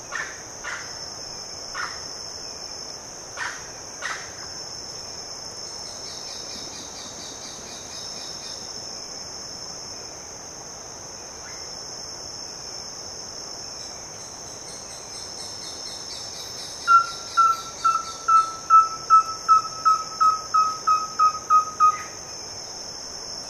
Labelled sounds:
Rusty-belted Tapaculo (Liosceles thoracicus)
- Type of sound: song